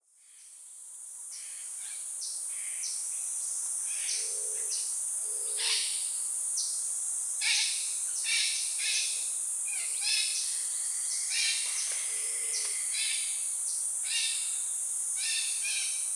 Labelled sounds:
Long-tailed Parakeet (Psittacula longicauda)
- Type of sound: call, flight call
- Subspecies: tytleri
- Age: adult
- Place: Kala Pathar, Andaman and Nicobar Islands, India
- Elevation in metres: 80
- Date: 2022-12-17 09:00